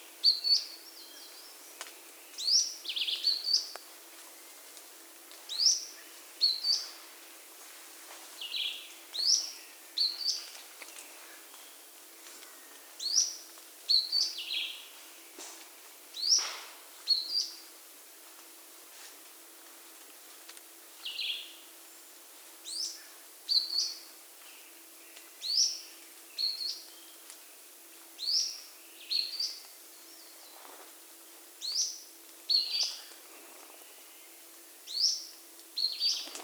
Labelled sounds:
Grey-bellied Spinetail (Synallaxis cinerascens)
- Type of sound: song